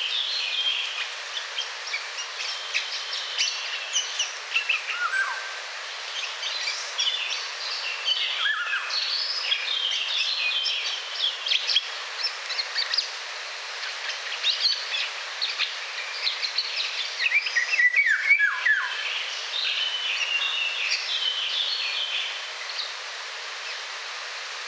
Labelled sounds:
Eurasian Golden Oriole (Oriolus oriolus)